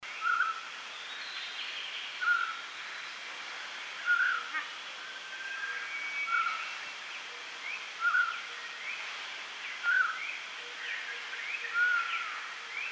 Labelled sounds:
Equatorial Akalat (Sheppardia aequatorialis)
- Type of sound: call
- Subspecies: aequatorialis
- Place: Zimmerman Plot, Kakamega Forest, Kenya
- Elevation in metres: 1600
- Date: 2018-11-23 06:54